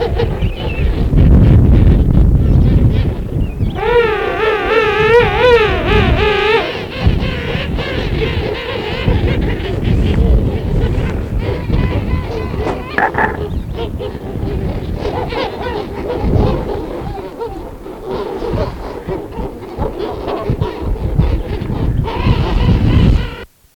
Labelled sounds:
King Penguin (Aptenodytes patagonicus)
- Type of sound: call